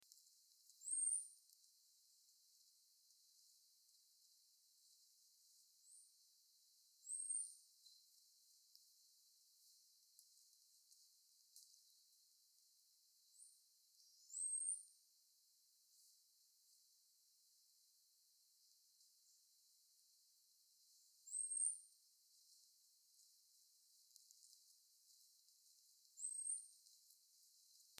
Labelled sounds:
Golden-breasted Fruiteater (Pipreola aureopectus)
- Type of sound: call, song
- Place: Sierra Nevada de Santa Marta, Magdalena, Colombia
- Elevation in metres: 2100
- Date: 2008-01-30 09:50
- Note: Given by a very beautiful male